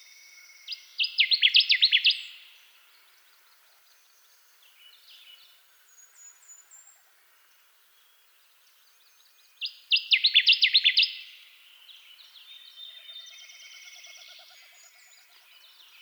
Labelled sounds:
Connecticut Warbler (Oporornis agilis)
- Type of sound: song